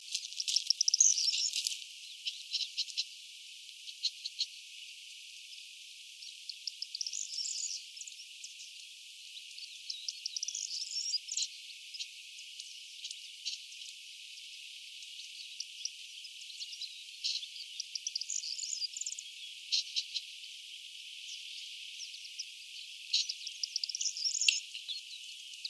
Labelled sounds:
Corn Bunting (Emberiza calandra)
- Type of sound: song
- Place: Canal Colector del Este, La Janda, Spain
- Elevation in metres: 50
- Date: 2016-10-07 11:00
- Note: Paddy fields, H5 and Telinga Pro-X, reeling song from Corn bunting